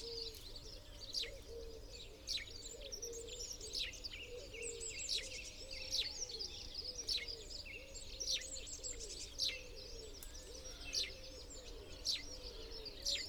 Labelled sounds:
Eurasian Tree Sparrow (Passer montanus)
- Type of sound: call